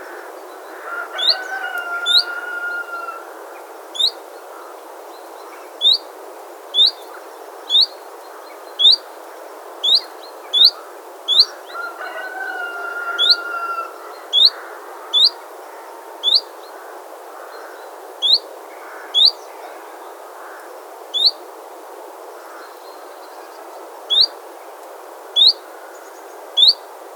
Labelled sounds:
Common Chiffchaff (Phylloscopus collybita)
- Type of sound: call